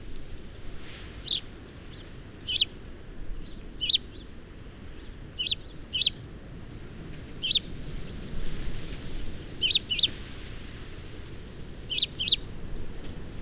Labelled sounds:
Eurasian Tree Sparrow (Passer montanus)
- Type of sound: call